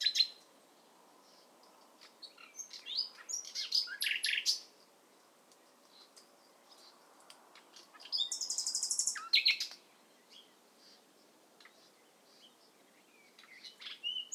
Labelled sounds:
Common Nightingale (Luscinia megarhynchos)
- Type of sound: song